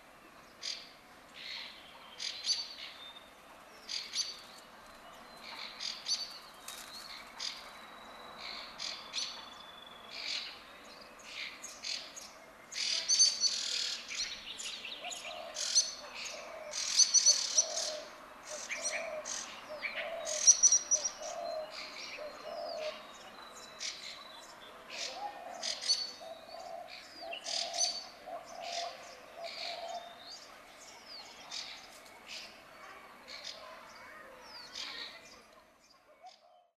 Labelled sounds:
Chinese Blackbird (Turdus mandarinus)
- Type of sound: begging call